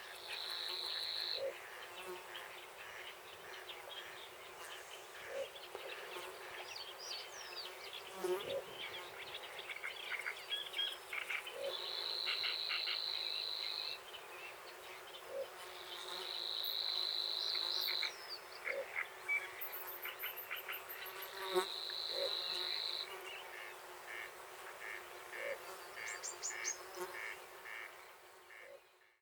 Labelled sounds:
Savi's Warbler (Locustella luscinioides)
- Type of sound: song